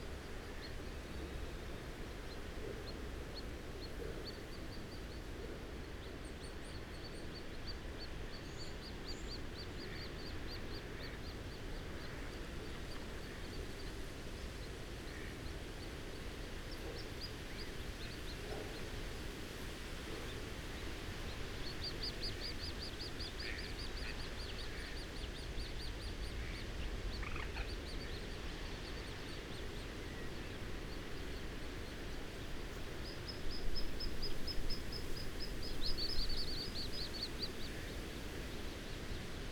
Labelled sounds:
Little Grebe (Tachybaptus ruficollis)